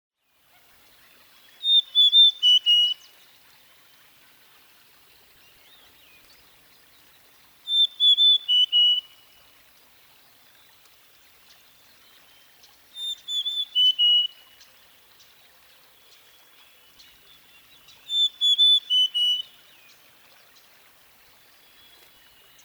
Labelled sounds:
Mountain Chickadee (Poecile gambeli)
- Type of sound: song
- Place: Mount Laguna, Agua Dulce Creek, San Diego County, California, United States
- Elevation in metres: 1700
- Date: 2021-05-10 06:58